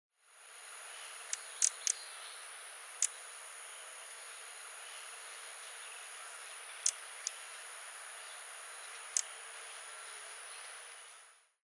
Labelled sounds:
Buff-bellied Hummingbird (Amazilia yucatanensis)
- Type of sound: flight call
- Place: Sabal Palm Sanctuary, Cameron, Texas, United States
- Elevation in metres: 10
- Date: 2011-06-24 16:29